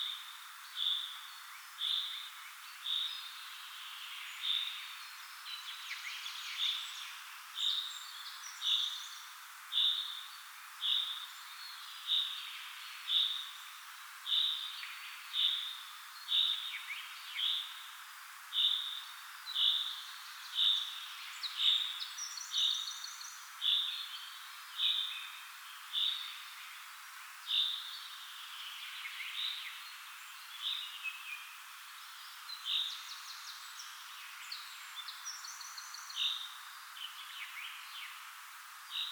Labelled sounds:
Common Chaffinch (Fringilla coelebs)